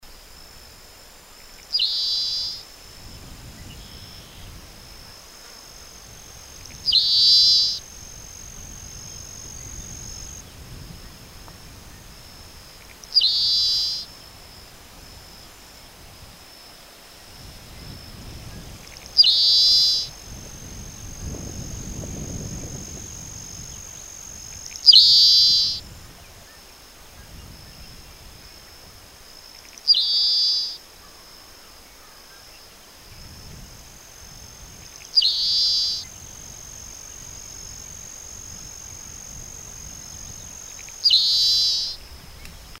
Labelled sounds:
Seaside Sparrow (Ammospiza maritima)
- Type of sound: song
- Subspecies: mirabilis
- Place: Mahogany Hammock, Everglades National Park, Miami-Dade Co., Florida, United States
- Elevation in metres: 0
- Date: 2013-04-09 08:00
- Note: Bird close to the road in tall grasses, first heard farther back, short burst of playback revealed where the bird was. It crawled up a grass stalk and began to sing